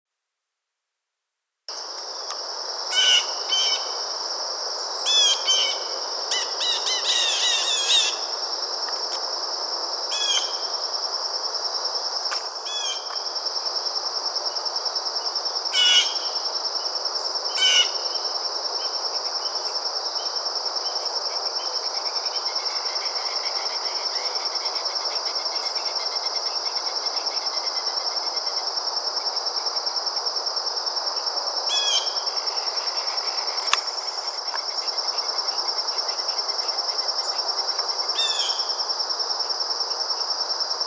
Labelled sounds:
Blue Jay (Cyanocitta cristata)
- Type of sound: alarm call, call
- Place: Islip (near Islandia), Suffolk County, New York, United States
- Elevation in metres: 10
- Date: 2017-10-06 09:30
- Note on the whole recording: Group of blue jays while being assaulted by a juvenile cooper's hawk. Northern Cardinal, White-Throated Sparrow, and frog can also be heard